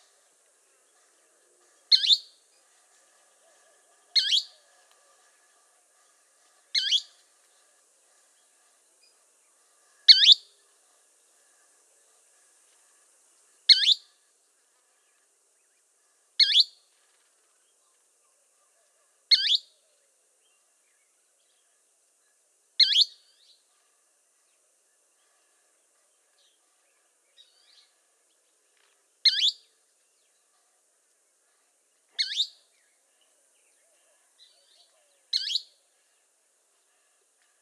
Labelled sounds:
Thick-billed Kingbird (Tyrannus crassirostris)
- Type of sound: call